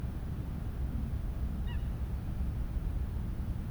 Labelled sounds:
Eurasian Coot (Fulica atra)
- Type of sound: nocturnal flight call
- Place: Châlons-en-Champagne, Marne, Grand Est, France
- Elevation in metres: 80
- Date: 2020-04-06 23:00